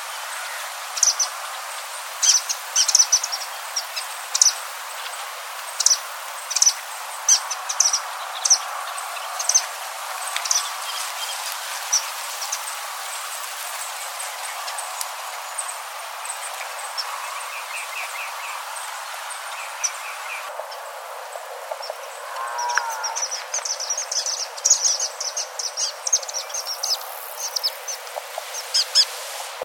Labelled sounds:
Orange-cheeked Waxbill (Estrilda melpoda)
- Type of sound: call